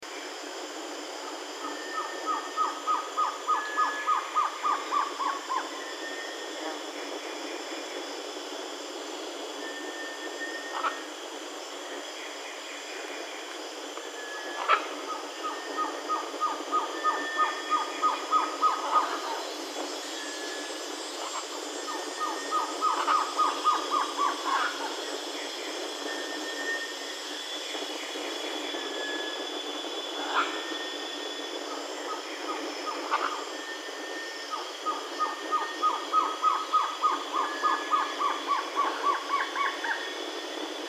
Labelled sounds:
Green-backed Trogon (Trogon viridis)
- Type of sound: song
- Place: Pacajá, Pacajá, Pará, Brazil
- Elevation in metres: 110
- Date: 2015-01-28 08:00